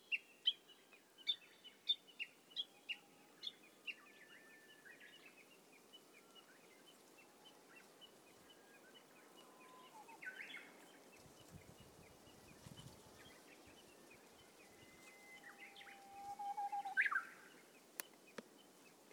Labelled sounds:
Japanese Bush Warbler (Horornis diphone)